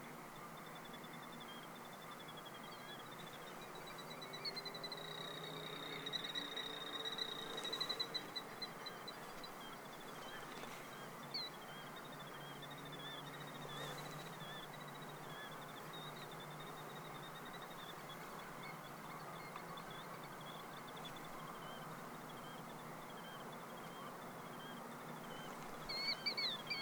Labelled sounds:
Killdeer (Charadrius vociferus)
- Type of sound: call